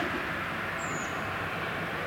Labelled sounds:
Redwing (Turdus iliacus)
- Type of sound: flight call, nocturnal flight call
- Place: Münster, Münster, Nordrhein-Westfalen, Germany
- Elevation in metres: 60
- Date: 2019-10-23 21:30